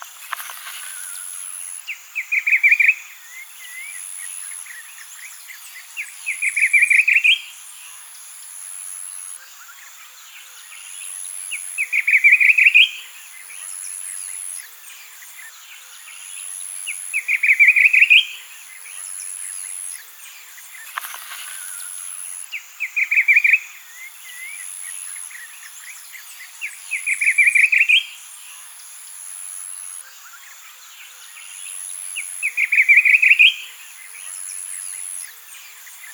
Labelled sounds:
Whistling Cisticola (Cisticola lateralis)
- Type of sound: call
- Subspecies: antinorii
- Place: Bugahya, Hoima, Western Region, Uganda
- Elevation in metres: 1200
- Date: 2018-07-31 11:00
- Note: Single individual perched two meters above ground in small tree in grasslands, located in garden area around an attractive but abandoned house, 300 meters from main road 10 kilometers south of Hoima